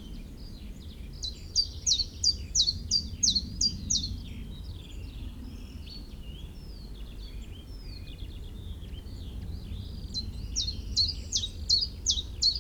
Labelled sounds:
Common Chiffchaff (Phylloscopus collybita)
- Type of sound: song